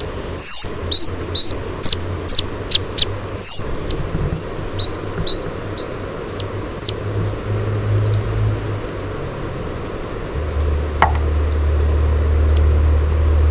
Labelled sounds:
Scaly-breasted Hummingbird (Phaeochroa cuvierii)
- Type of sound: song